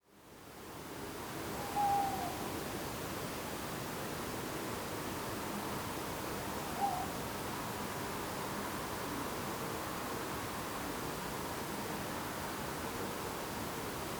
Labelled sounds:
Tawny Owl (Strix aluco)
- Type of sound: song
- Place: Urbanização Mato Santo Espírito, Tavira, Faro, Portugal
- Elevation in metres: 30
- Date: 2020-10-24 00:53